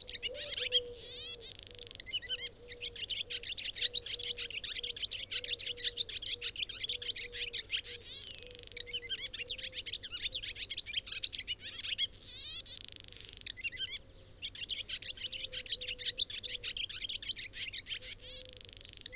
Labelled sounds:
Barn Swallow (Hirundo rustica)
- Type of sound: song